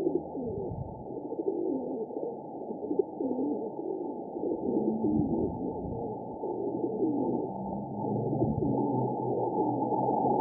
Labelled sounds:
Rock Dove (Columba livia)
- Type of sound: call